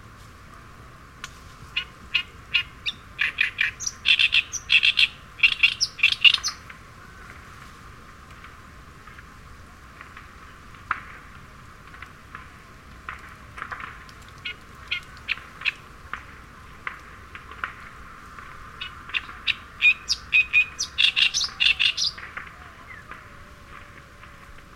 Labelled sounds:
Oriental Reed Warbler (Acrocephalus orientalis)
- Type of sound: song